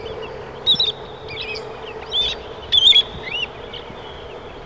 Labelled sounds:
American Golden Plover (Pluvialis dominica)
- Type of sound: call
- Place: Moffett River Bottoms, OK, United States
- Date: 1998-04-10 10:00
- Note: ID certainty 100%. (Archiv. tape 72 side B track 21 seq. A)